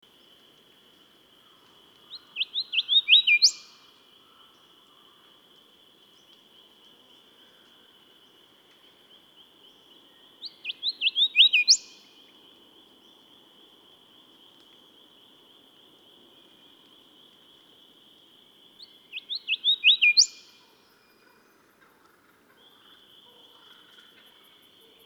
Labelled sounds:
Australian Golden Whistler (Pachycephala pectoralis)
- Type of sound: song
- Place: Sherbrooke Forest, Belgrave, Victoria, Australia
- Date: 2012-01-01 11:41